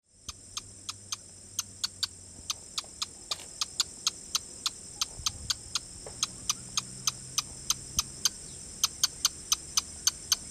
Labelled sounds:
Curve-billed Reedhaunter (Limnornis curvirostris)
- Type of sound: call
- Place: Lagoa de Sombrio, Balneário Gaivota, State of Santa Catarina, Brazil
- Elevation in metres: 0
- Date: 2015-05-06 17:00